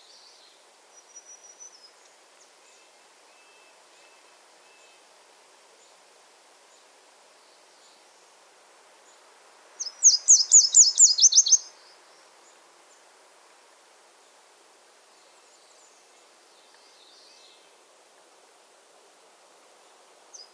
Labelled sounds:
Nashville Warbler (Leiothlypis ruficapilla)
- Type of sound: song